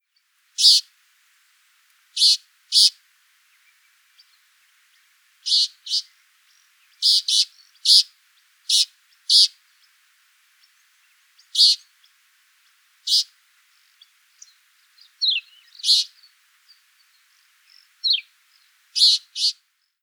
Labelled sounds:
Speckled Mousebird (Colius striatus)
- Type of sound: call
- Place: Klerksdorp, Southern DC, North West, South Africa
- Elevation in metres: 1500
- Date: 2019-08-09 07:30
- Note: Flock of birds on top of tree. Noise reduced